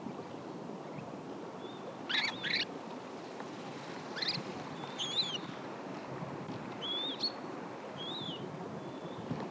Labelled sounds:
African Crimson-winged Finch (Rhodopechys alienus)
- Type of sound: call, flight call
- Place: Oukaimeden, Al Haouz, Marrakesh-Safi, Morocco
- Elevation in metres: 2700
- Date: 2024-03-16 08:00